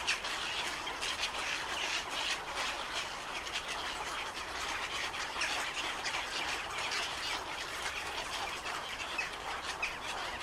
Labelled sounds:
Western Cattle Egret (Bubulcus ibis)
- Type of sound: call